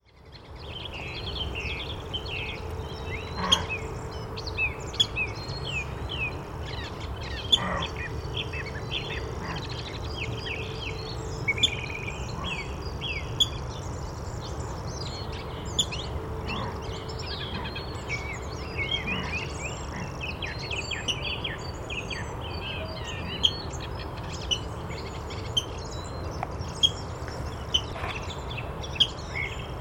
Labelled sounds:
Water Rail (Rallus aquaticus)
- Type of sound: call, song
- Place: Berlin, Berlin, Germany
- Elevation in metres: 70
- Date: 2010-05-12 00:00